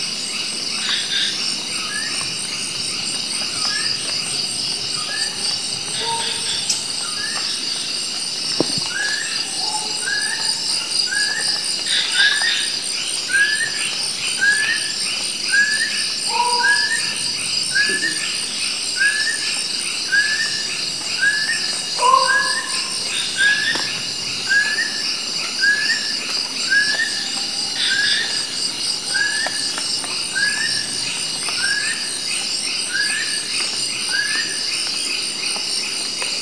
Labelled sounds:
Rufous-collared Kingfisher (Actenoides concretus)
- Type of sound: song
- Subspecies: concretus
- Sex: male
- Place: Johor, Panti Forest Reserve, Malaysia
- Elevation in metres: 30
- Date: 2019-10-10 06:40